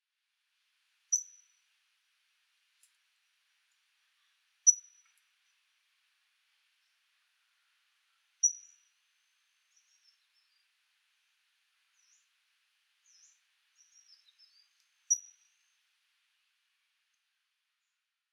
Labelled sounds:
Pale-legged Leaf Warbler (Phylloscopus tenellipes)
- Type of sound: call
- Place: Tad Fane, Paksong KM38, Champasak, Laos
- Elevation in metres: 950
- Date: 2022-01-29 15:30